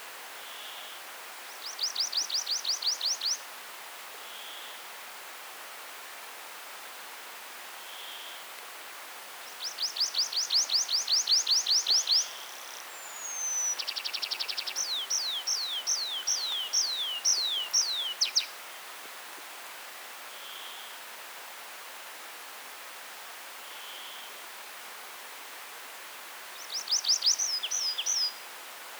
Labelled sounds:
Tree Pipit (Anthus trivialis)
- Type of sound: song
- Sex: male
- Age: adult
- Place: Dividal, Troms, Norway
- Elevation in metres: 800
- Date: 2011-06-23 08:00
- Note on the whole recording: White noise from the Dividalen river in background, mixed pine and birch forest